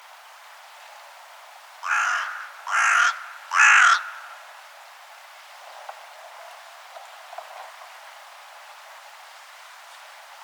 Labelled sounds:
Hooded Crow (Corvus cornix)
- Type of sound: call
- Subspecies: pallescens
- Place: Wadi El Gemal National Park, Red Sea Governate, Egypt
- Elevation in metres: 10
- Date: 2013-07-31 7:45